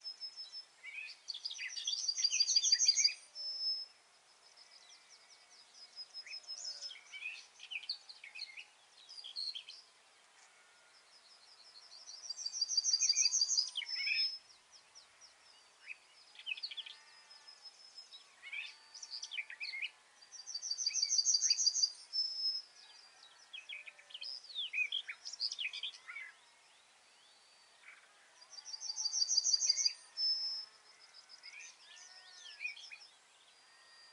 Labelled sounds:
Barred Warbler (Curruca nisoria)
- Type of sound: song
- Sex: male
- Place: Harburg (near Schneverdingen), Niedersachsen, Germany
- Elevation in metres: 100
- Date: 2016-05-28 09:30